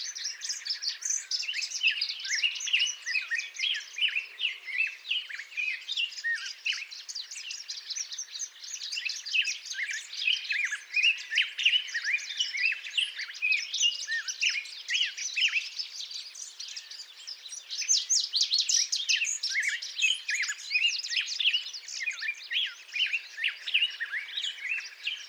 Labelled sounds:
Black-headed Grosbeak (Pheucticus melanocephalus)
- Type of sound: song